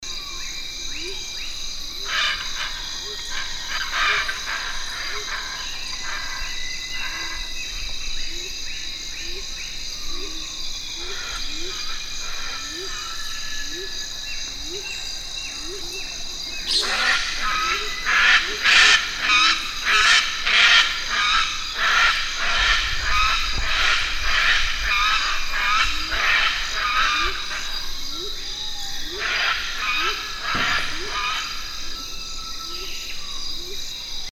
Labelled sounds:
Pesquet's Parrot (Psittrichas fulgidus)
- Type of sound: call
- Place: Keki Lodge area, Madang Province, Papua New Guinea
- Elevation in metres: 900
- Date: 2015-07-31 06:13